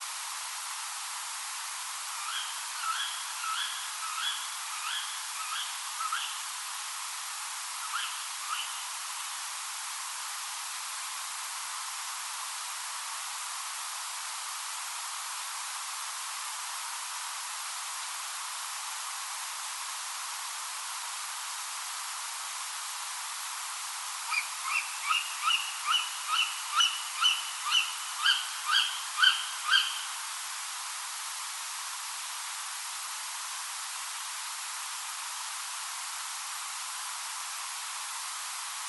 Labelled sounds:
Tawny Owl (Strix aluco)
- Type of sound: call
- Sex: female
- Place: Augsburg, Siebentischwald, Schiessplatzheide, Germany
- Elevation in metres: 500
- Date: 2013-10-12 05:30
- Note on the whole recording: in mixed forest at a heath - sound was trapped